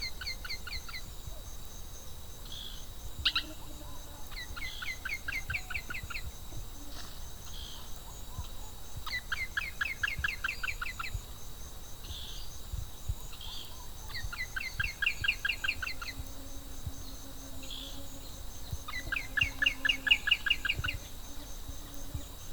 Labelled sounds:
Dusky Antbird (Cercomacroides tyrannina)